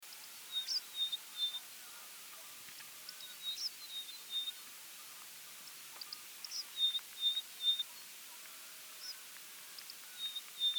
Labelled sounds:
Wing-snapping Cisticola (Cisticola ayresii)
- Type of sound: song
- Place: Wakkerstroom "Lark Loop", Pixley Ka Seme Local Municipality, Eastvaal District Council, Mpumalanga, South Africa
- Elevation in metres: 1900
- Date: 2019-11-04 06:26
- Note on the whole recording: Not seen but seems most similar to this species